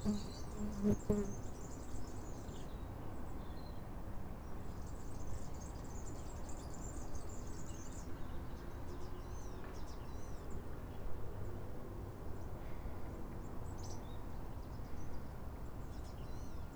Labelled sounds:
European Serin (Serinus serinus)